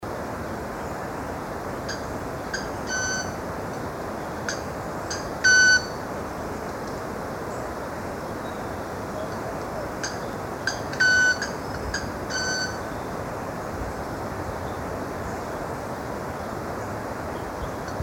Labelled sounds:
Club-winged Manakin (Machaeropterus deliciosus)
- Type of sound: song
- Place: Pichincha: ridge between Río Mindo and Río Nambillo, 3 km SE Mindo, Ecuador
- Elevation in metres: 1500
- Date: 1997-11-29 09:00